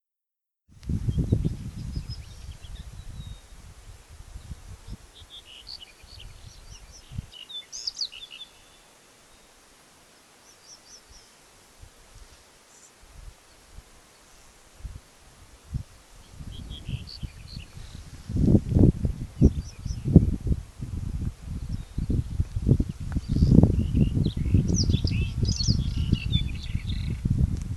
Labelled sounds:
White-throated Robin (Irania gutturalis)
- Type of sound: song
- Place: Mt. Hermon, Israel
- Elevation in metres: 1900
- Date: 2014-05-28 12:30
- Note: Sort of a soundscape, with lots of other birds singing in the background. The robin goves two short phrases here - at 00:07 and at 00:24